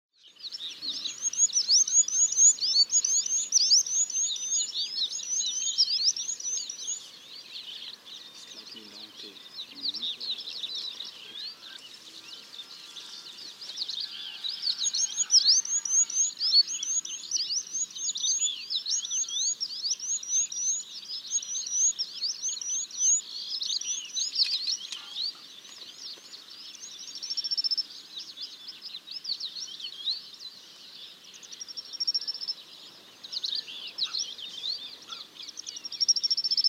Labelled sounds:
Indian Bush Lark (Mirafra erythroptera)
- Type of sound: song
- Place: Near Bonthagahalli, Mysore County, Karnataka, India
- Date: 2017-04-20 8:00
- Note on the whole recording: Song during display flight. ID certainty 90%